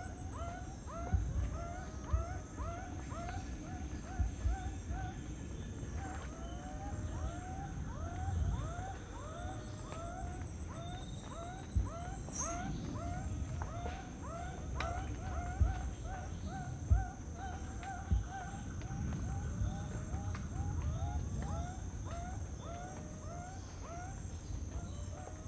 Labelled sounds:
Black-tailed Trogon (Trogon melanurus)
- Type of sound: song